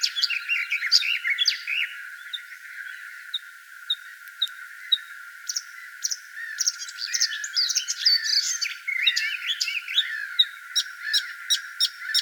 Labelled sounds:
Bluethroat (Luscinia svecica)
- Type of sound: song